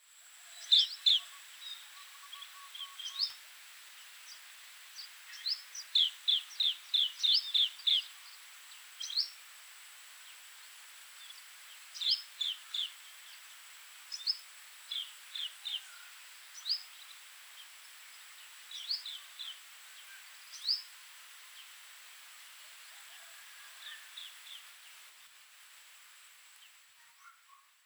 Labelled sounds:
Asian Green Bee-eater (Merops orientalis)
- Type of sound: flight call
- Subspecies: ferrugeiceps
- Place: Nong Pa Het, Pathouphone, Champasak, Laos
- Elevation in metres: 110
- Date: 2020-08-22 12:30
- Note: 1-2 birds calling in flight